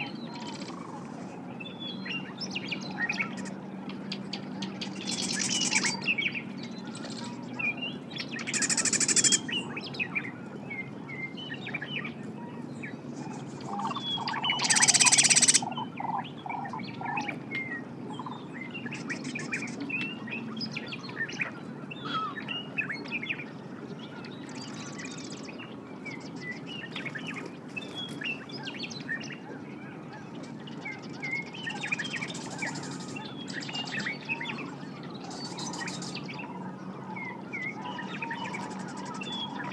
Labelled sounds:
Marsh Wren (Cistothorus palustris)
- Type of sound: song